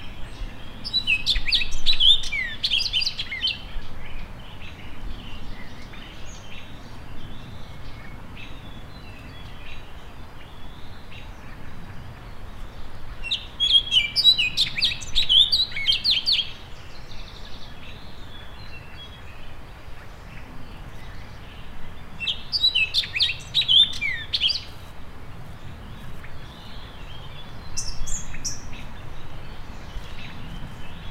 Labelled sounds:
Orchard Oriole (Icterus spurius)
- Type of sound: song